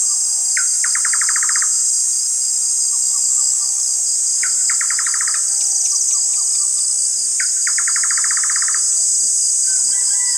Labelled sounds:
Madagascar Nightjar (Caprimulgus madagascariensis)
- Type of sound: song